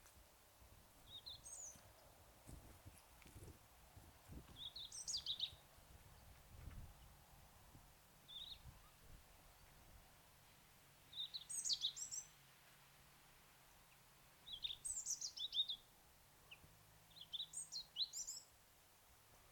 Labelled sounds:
European Robin (Erithacus rubecula)
- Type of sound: song
- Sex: male
- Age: adult
- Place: Noyelles-sur-Mer, Somme, Hauts-de-France, France
- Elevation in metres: 10
- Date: 2020-11-04 16:22